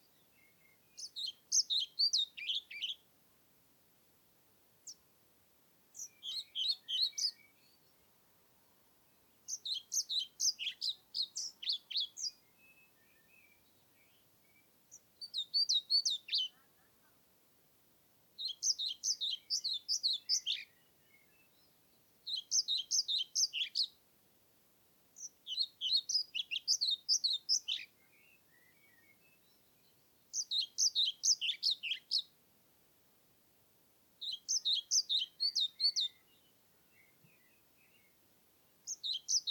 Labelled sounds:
European Pied Flycatcher (Ficedula hypoleuca)
- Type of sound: song